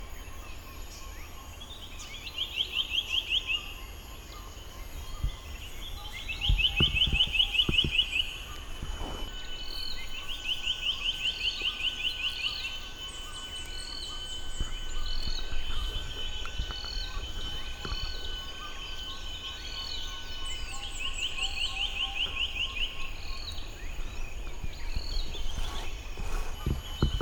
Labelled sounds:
Large Woodshrike (Tephrodornis virgatus)
- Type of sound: song
- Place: Planted Forests Zone, Wildlife Buffer, Sarawak, Malaysia
- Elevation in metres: 91
- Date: 2011-03-31 07:00